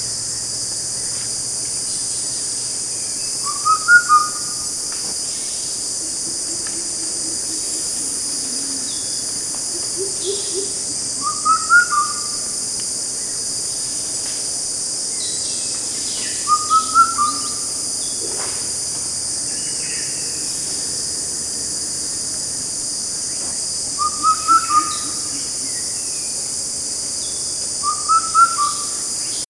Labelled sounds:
Indian Cuckoo (Cuculus micropterus)
- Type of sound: song